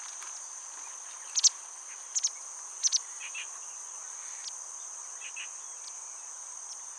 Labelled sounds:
White Wagtail (Motacilla alba)
- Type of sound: flight call
- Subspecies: ocularis
- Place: Mai Po Nature Reserve, New Territories, Hong Kong, China
- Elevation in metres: 10
- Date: 2021-10-11 08:00
- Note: Flushed in wetland nature reserve. Normalised, 24dB HP at 1000Hz